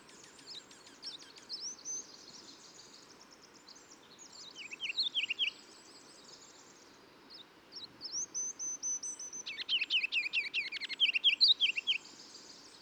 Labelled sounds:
Ruby-crowned Kinglet (Corthylio calendula)
- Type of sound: song